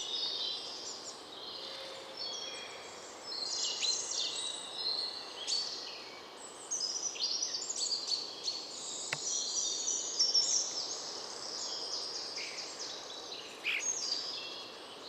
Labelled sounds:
Common Starling (Sturnus vulgaris)
- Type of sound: flight call